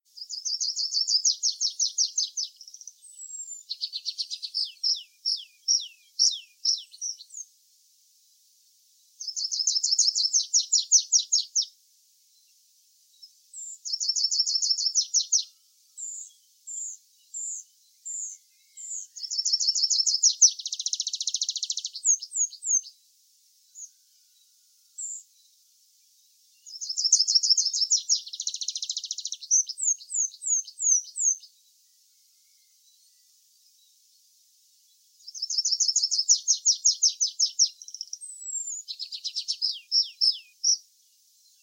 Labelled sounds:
Tree Pipit (Anthus trivialis)
- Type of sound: song
- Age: adult
- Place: Kupina, Općina Oprisavci, Brodsko-posavska županija, Croatia
- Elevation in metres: 80
- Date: 2020-04-15 08:00